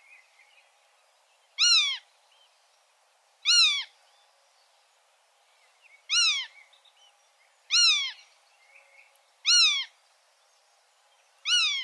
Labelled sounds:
Black-tailed Godwit (Limosa limosa)